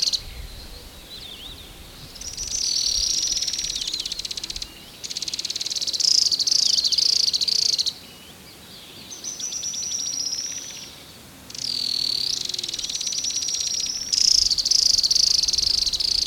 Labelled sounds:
Short-billed Canastero (Asthenes baeri)
- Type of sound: dawnsong